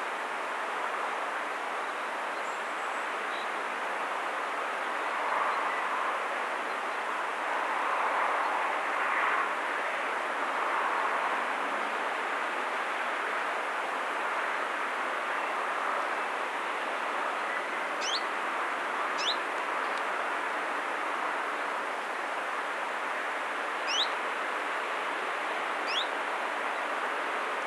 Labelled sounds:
Common Chiffchaff (Phylloscopus collybita)
- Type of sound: call